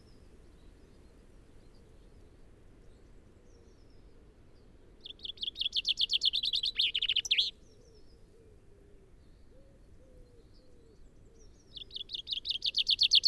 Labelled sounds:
Common Chaffinch (Fringilla coelebs)